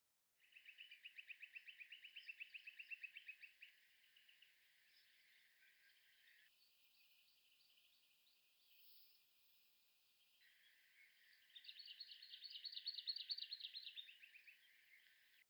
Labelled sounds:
White-winged Triller (Lalage tricolor)
- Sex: male
- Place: Hopkins Road, Nowergup, City of Wanneroo, Western Australia, Australia
- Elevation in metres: 60
- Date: 2020-10-01 10:00
- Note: Recording modified to remove some background noise. Male bird in breeding plumage sitting in a tree, around 2m off the ground, and flying around. Weather somewhat gloomy and overcast, cloud cover >90%